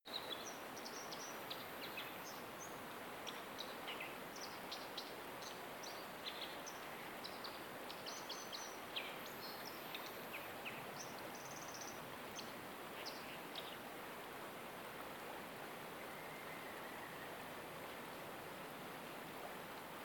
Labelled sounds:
White-throated Dipper (Cinclus cinclus)
- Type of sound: song
- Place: Vallorbe, Jura-Nord vaudois, Vaud, Switzerland
- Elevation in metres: 750
- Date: 2015-02-20 17:00
- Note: Recording posted as recorded (whether cut nor filtered). The bird is singing from the river shore and flies away at the end of the present recording. Recorded with a smartphone at a distance of 5-10m (Bird not seen during the recording but directly before AND after). About 5m broad unregulated river in wood. Nice weather but sun already gone at that time Interactions with an other bird minutes later. European Green Woodpecker at 0:16